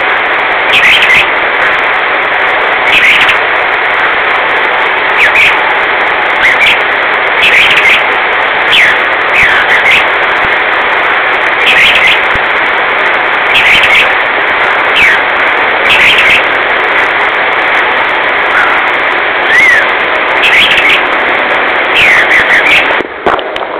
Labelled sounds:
Large Elaenia (Elaenia spectabilis)
- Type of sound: song